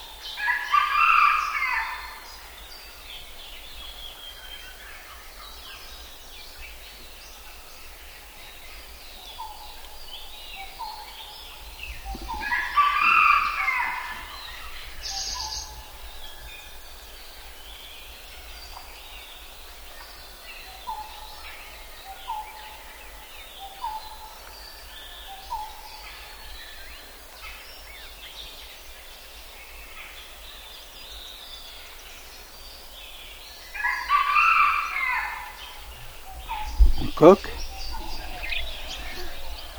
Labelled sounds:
Red Junglefowl (Gallus gallus)
- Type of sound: call